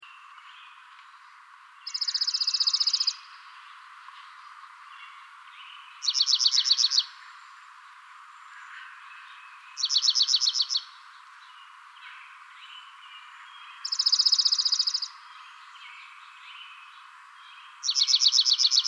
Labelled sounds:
Dark-eyed Junco (Junco hyemalis)
- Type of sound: call
- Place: Pebblebrook Lane, Moreland Hills, Ohio, United States
- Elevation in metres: 300
- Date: 2011-06-06 07:47
- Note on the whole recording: Alternating buzzy and sweet trills